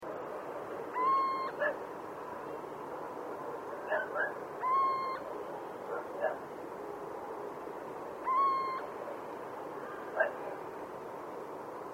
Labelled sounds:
Little Owl (Athene noctua)
- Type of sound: song
- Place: El Baix Llobregat (near Collbató), Barcelona, Catalunya, Spain
- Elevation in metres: 380
- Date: 2017-03-18 19:48